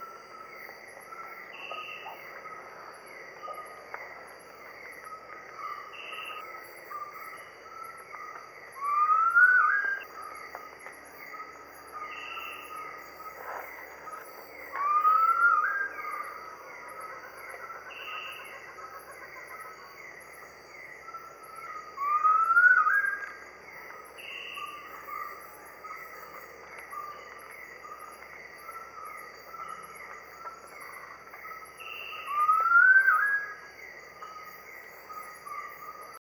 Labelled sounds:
Gould's Frogmouth (Batrachostomus stellatus)
- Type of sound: song